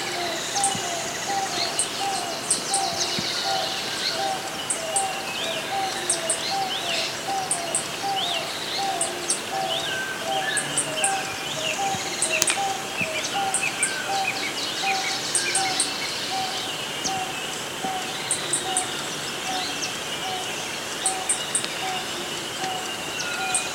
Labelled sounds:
Toucan Barbet (Semnornis ramphastinus)
- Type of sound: duet